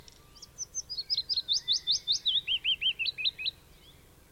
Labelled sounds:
Willow Warbler (Phylloscopus trochilus)
- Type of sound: song
- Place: Condé-sur-l'Escaut, Nord, Nord-Pas-de-Calais, France
- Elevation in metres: 10
- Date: 2015-04-11 21:30
- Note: Telinga PRO 5 PIP